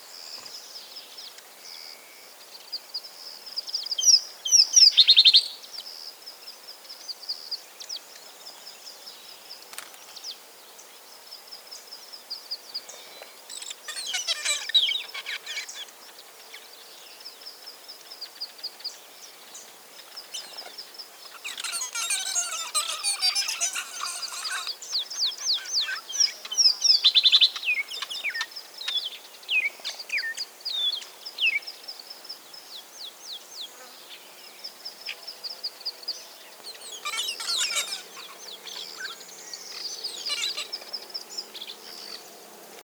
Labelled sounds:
Lesser Masked Weaver (Ploceus intermedius)